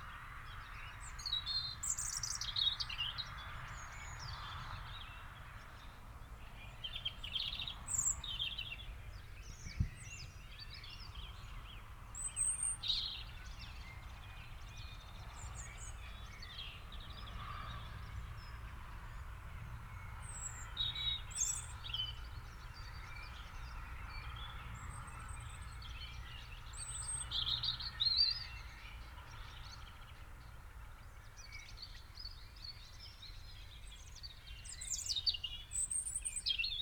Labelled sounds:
European Robin (Erithacus rubecula)